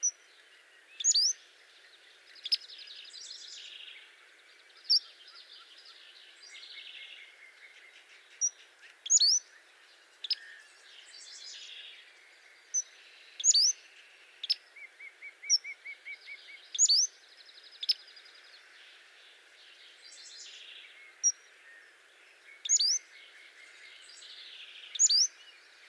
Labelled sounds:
Pacific-slope Flycatcher (Empidonax difficilis)